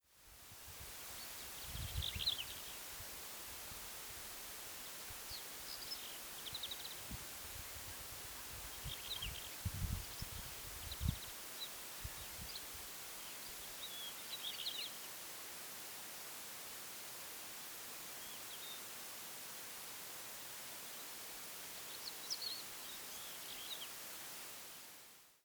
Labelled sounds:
Western Black-eared Wheatear (Oenanthe hispanica)
- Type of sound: song
- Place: Tanoeiro, Castro Marim, Faro, Portugal
- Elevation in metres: 80
- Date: 2020-04-06 19:17
- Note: Recorder: Huawei P8 Lite 2017 Editing: Audacity (High-pass filter 1000Hz/6dB, sound normalized to -3dB)